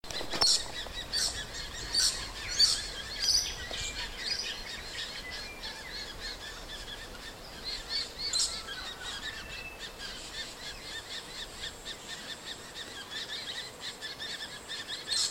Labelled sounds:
Scaly-breasted Lorikeet (Trichoglossus chlorolepidotus)
- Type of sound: call, flight call
- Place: Kaban, Tablelands Regional, Queensland, Australia
- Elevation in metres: 950
- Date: 2020-05-08 11:00